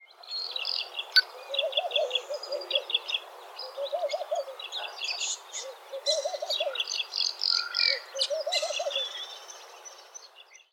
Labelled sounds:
Bar-throated Apalis (Apalis thoracica)
- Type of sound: call
- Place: City of Matlosana (near Hartbeesfontein), Southern DC, North West, South Africa
- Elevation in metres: 1500
- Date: 2022-04-06 07:00
- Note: Bird calling from well develop woody area in a ravine between two steep hills